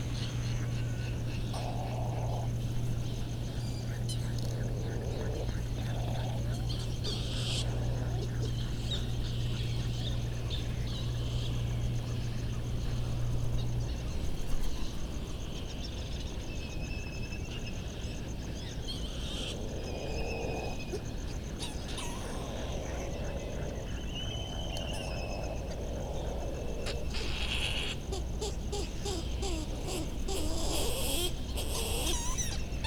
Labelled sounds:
Bonin Petrel (Pterodroma hypoleuca)